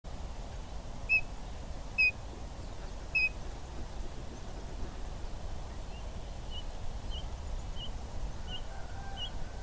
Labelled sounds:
Black-winged Kite (Elanus caeruleus)
- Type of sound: call, flight call
- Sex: female, male
- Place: espartinas, sevilla, andalucía, Spain
- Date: 2017-01-13